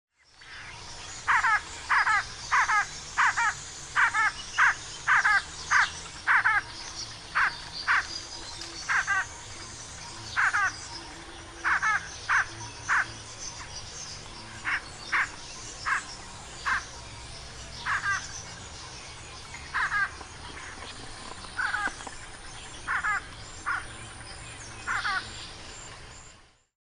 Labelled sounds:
Simple Greenbul (Chlorocichla simplex)